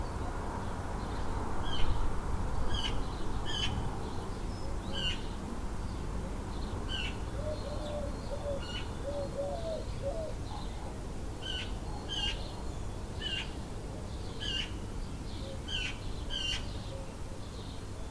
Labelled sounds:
Eurasian Magpie (Pica pica)
- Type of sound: call
- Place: Roosendaal, Roosendaal, Noord-Brabant, Netherlands
- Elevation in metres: 10
- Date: 2021-04-04 19:17